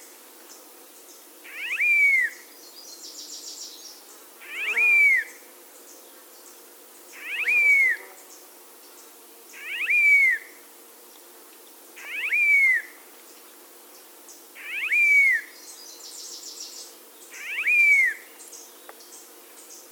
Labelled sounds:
Chestnut-sided Shrike-Vireo (Vireolanius melitophrys)
- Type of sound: song